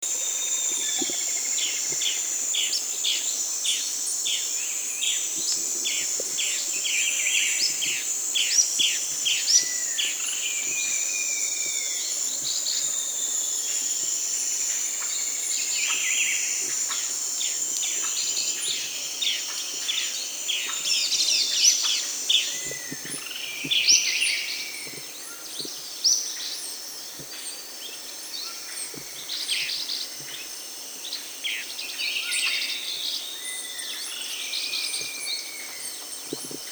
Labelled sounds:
Three-striped Flycatcher (Conopias trivirgatus)
- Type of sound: call, song
- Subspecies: berlepschi
- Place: Purus River, Boca do Acre, State of Amazonas, Brazil
- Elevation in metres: 150
- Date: 2017-06-23 08:30